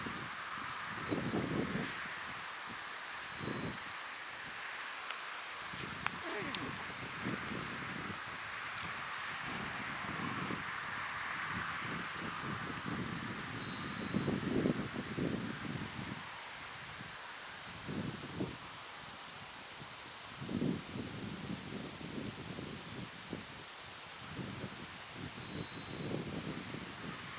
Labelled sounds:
Yellowhammer (Emberiza citrinella)
- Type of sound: song
- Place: Lewes District (near Stanmer), East Sussex, England, United Kingdom
- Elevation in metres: 180
- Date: 2014-07-28 16:00